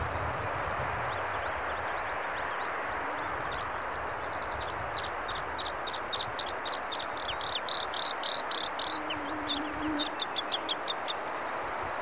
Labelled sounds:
Bluethroat (Luscinia svecica)
- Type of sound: song